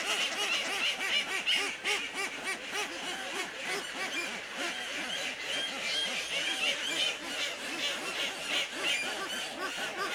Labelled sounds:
Westland Petrel (Procellaria westlandica)